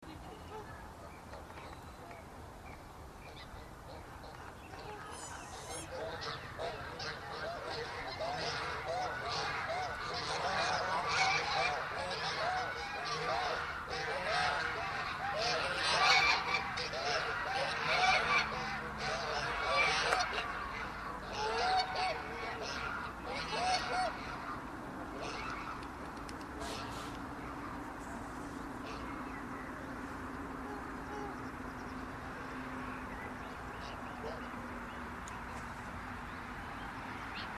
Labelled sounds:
Swan Goose (Anser cygnoides)
- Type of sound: alarm call
- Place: Genneper Parken, Eindhoven, Noord-Brabant, Netherlands
- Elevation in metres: 20
- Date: 2019-04-20 17:04
- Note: Hybrid Swan Goose (Anser cygnoides) with Domestic geese (Anser anser domesticus)